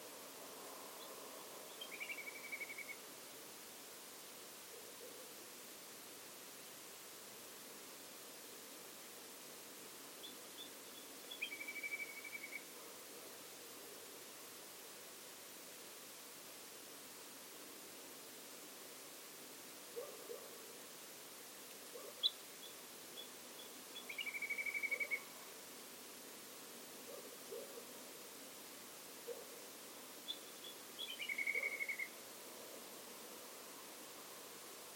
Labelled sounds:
Little Grebe (Tachybaptus ruficollis)
- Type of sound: nocturnal flight call
- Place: Ireland (near O'Briensbridge), Clare, County Clare, Ireland
- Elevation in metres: 30
- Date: 2021-07-13 03:00